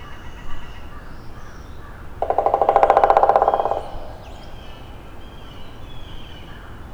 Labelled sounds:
Pileated Woodpecker (Dryocopus pileatus)
- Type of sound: drumming
- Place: Lower Moreland Township (near Bryn Athyn), Montgomery County, Pennsylvania, United States
- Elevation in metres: 40
- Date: 2021-05-02 06:32